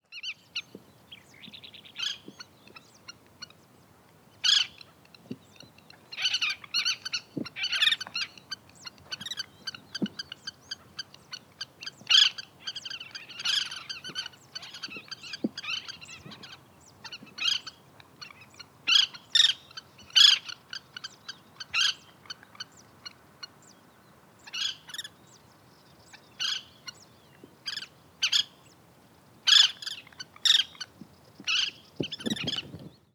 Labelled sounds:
Collared Pratincole (Glareola pratincola)
- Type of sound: flight call
- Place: Salgados do Fialho (ETAR de Faro), Faro District, Portugal
- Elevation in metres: 0
- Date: 2023-04-28 08:14